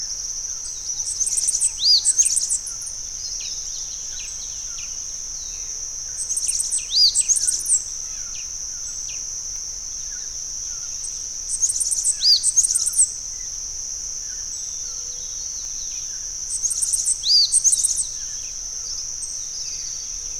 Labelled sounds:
Bananaquit (Coereba flaveola)